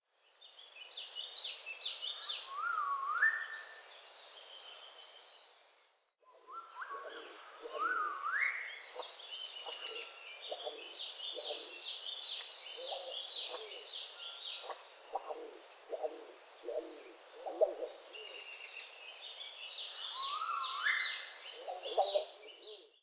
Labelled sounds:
Magnificent Riflebird (Ptiloris magnificus)
- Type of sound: song
- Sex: male
- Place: Iron Range NP, Queensland, Australia
- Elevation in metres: 40
- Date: 2013-07-23 06:30
- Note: Recorded at dawn in Iron Range NP. Recording modified slightly: amplifying, high pass filtering (< 1000 Hz), some noise removal